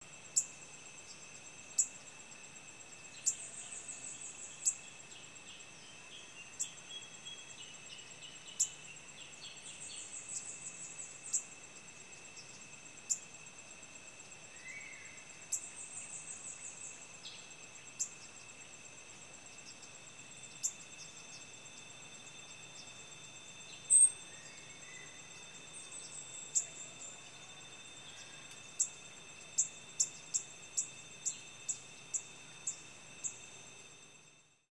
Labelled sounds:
Orange-bellied Flowerpecker (Dicaeum trigonostigma)
- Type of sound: call
- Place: Pangsun, Ulu Langat, Selangor, Malaysia
- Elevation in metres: 183
- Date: 2010-03-20 12:45
- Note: Typical 'dzip' calls notes except at around 24 seconds into the clip, it makes a squeak that sounds like the notes made in the song. I was watching it as it as it did that